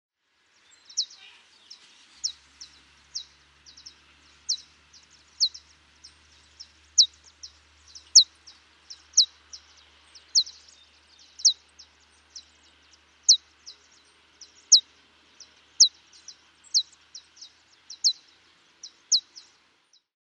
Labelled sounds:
Rufous-collared Sparrow (Zonotrichia capensis)
- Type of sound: call
- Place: Guasca wetlands, Cundinamarca, Colombia
- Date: 2021-11-27 06:00